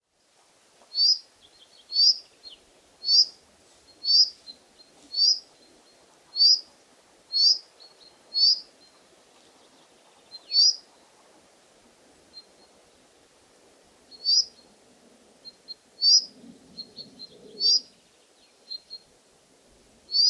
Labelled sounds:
Semicollared Flycatcher (Ficedula semitorquata)
- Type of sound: alarm call, call, song
- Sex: male
- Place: Chernyovi Bachiyi, Koprivshtitsa, Sofia Province, Bulgaria
- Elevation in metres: 1200
- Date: 2017-05-14 12:52